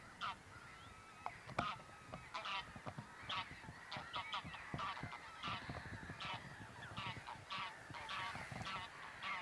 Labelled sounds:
Greylag Goose (Anser anser)
- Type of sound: flight call
- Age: adult
- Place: Bouligneux, Ain, Auvergne-Rhône-Alpes, France
- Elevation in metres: 280
- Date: 2021-03-06 08:00